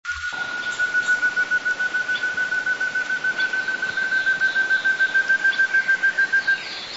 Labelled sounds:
Cryptic Antthrush (Chamaeza meruloides)
- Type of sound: song
- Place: Itatiaia NP, RJ, Brazil
- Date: 1997-09-08
- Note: Partial song